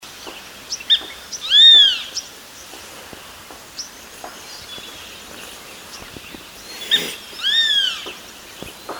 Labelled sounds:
White-eyed Buzzard (Butastur teesa)
- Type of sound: call
- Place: vansda national park, India
- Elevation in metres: 220
- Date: 2013-04-15 12:30